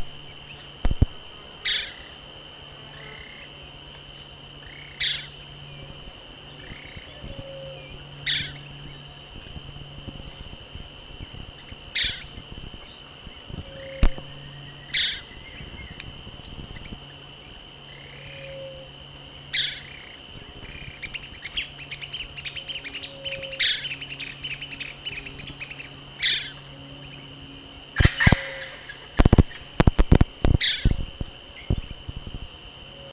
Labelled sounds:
Masked Yellowthroat (Geothlypis aequinoctialis)
- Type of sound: call